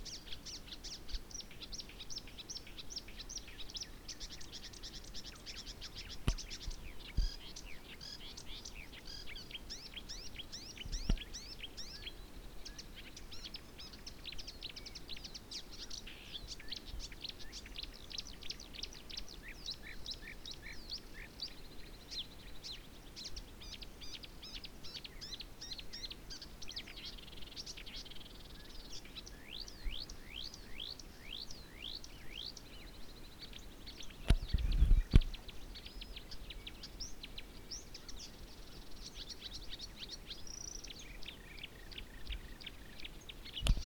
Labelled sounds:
Marsh Warbler (Acrocephalus palustris)
- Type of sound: song